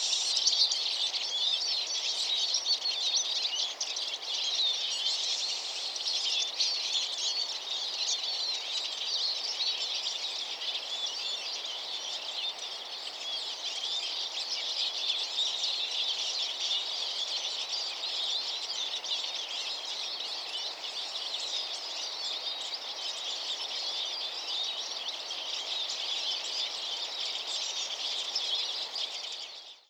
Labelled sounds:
Eurasian Siskin (Spinus spinus)